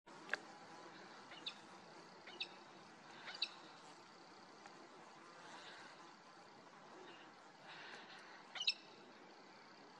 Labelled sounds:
Peregrine Falcon (Falco peregrinus)
- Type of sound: flight call
- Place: Induno Olona, Province of Varese, Lombardy, Italy
- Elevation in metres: 850
- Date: 2022-09-26 16:30
- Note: Heard flight call Genus Falcon but it was backlit , size of a Peregrine Falcon